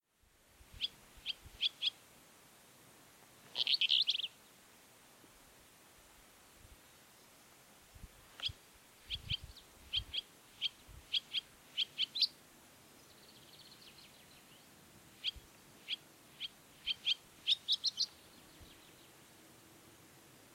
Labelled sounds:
Eastern Black-eared Wheatear (Oenanthe melanoleuca)
- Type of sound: song
- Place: Opština Herceg Novi, Montenegro
- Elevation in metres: 800
- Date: 2017-04-22 08:00